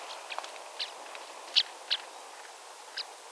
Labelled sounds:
Blyth's Pipit (Anthus godlewskii)
- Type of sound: call, flight call
- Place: Baikal Ringing Station, Tankhoy, Irkutsk, Russian Federation
- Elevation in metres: 440
- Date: 2018-05-15 16:37
- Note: Volume increase and high pass filter used. At least call from two birds resting, flew up. A total of 15 birds in the area